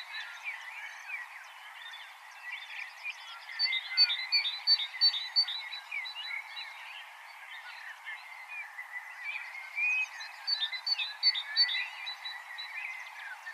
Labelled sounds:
Great Tit (Parus major)
- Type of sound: song